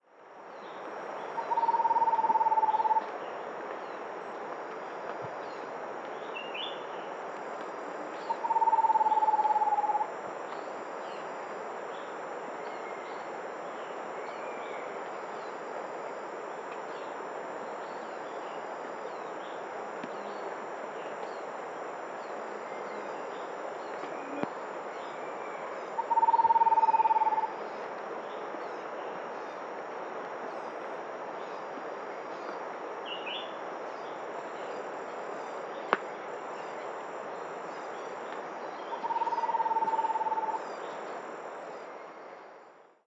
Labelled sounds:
Grey-hooded Babbler (Cyanoderma bicolor)
- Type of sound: song, fast song
- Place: Sarawak; Sri Aman Division, Batang Ai National Park, Lubang Baya field station, Malaysia
- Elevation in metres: 150
- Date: 2017-09-24 08:00